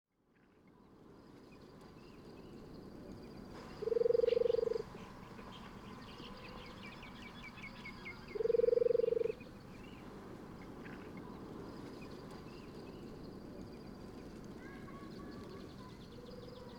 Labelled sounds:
Madagascar Hoopoe (Upupa marginata)
- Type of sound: song
- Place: Anakao Ocean Lodge, Madagascar
- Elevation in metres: 10
- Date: 2015-11-06 06:20